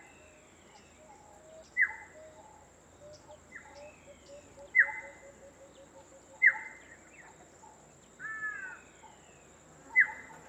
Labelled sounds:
Black-headed Oriole (Oriolus larvatus)
- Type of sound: call